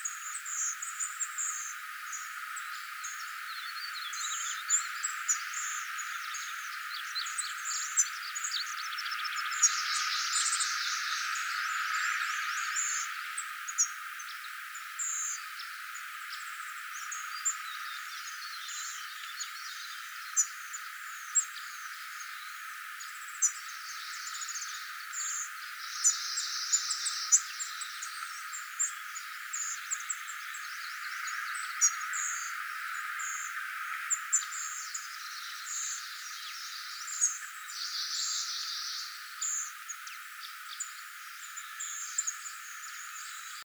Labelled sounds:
Crested Tit-warbler (Leptopoecile elegans)
- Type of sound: call